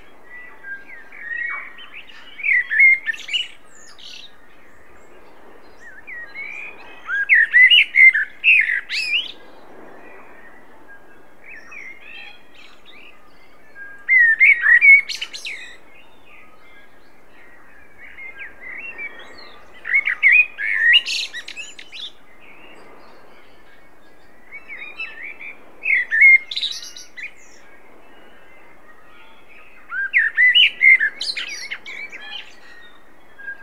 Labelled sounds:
Common Blackbird (Turdus merula)
- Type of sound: song